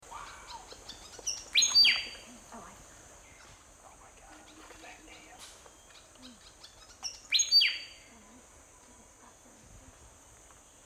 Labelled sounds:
Black Thicket Fantail (Rhipidura maculipectus)
- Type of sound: song
- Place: Vanapa River area, Central Province, Papua New Guinea
- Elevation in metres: 30
- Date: 1996-08-02
- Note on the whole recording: Reference: NG1: 15:35-16:40